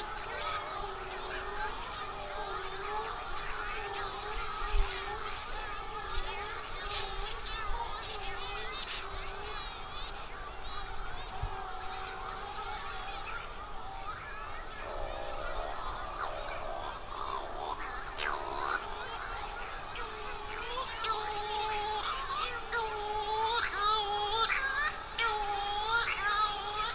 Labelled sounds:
Scopoli's Shearwater (Calonectris diomedea)
- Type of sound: song